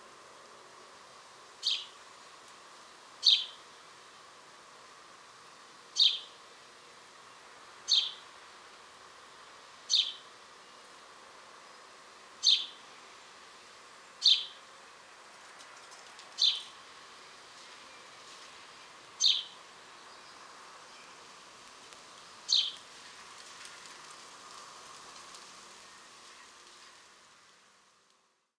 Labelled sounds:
House Sparrow (Passer domesticus)
- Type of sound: call